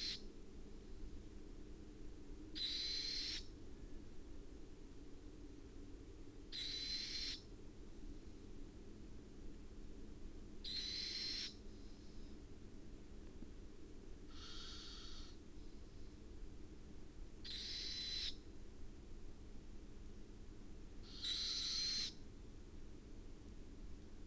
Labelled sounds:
Little Owl (Athene noctua)
- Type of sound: call